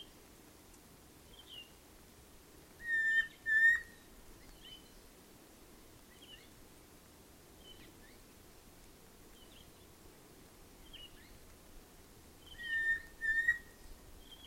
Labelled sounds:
Rufous-faced Antpitta (Grallaria erythrotis)
- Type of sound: song